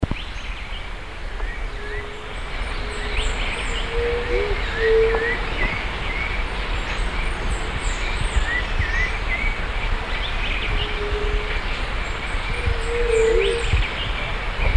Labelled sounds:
Streaked Flycatcher (Myiodynastes maculatus)
- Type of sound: song
- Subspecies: nobilis
- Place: Colombia Reserva Los Besotes_Vereda Los Besotes (Cerro Los Besotes), municipio Valledupar, Cesar, Colombia
- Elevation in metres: 470
- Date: 2001-05-23 06:30